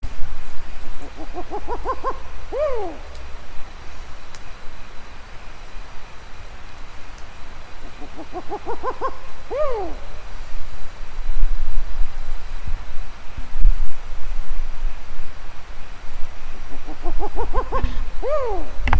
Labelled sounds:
Black-banded Owl (Strix huhula)
- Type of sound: alarm call, song
- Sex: female, male
- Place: Av. Barao Do Rio Branco (07585) (near Aparecida de Goiânia), Aparecida de Goiânia, Goiás, Brazil
- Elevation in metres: 850
- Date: 2022-05-14 04:00